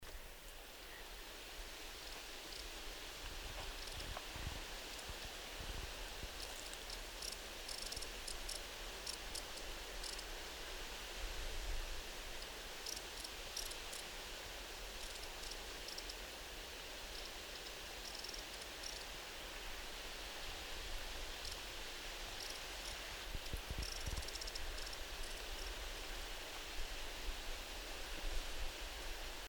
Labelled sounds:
Sapphire-spangled Emerald (Chionomesa lactea)
- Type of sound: flight call
- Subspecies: lactea
- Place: Agulhas Negras (Puesto de Avanzada), Planalto, PN Itatiaia, Rio de Janeiro, Brazil
- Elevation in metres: 2300
- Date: 2004-02-20